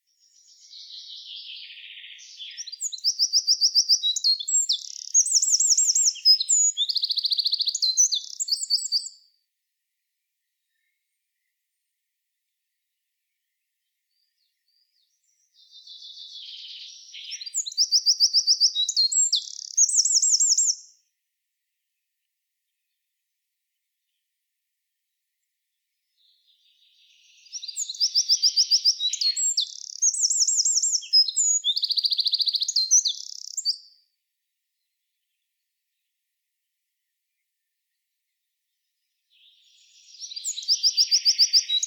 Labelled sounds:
Eurasian Wren (Troglodytes troglodytes)
- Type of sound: song